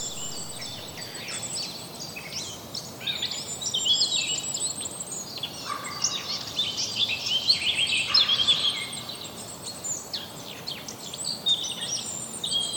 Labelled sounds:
Northern Raven (Corvus corax)
- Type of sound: call, flight call, song
- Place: Meppen, Coevorden, Drenthe, Netherlands
- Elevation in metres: 30
- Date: 2018-06-18 09:30